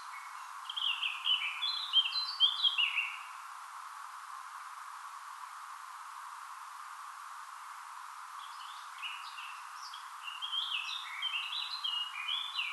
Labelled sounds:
Eurasian Blackcap (Sylvia atricapilla)
- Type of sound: song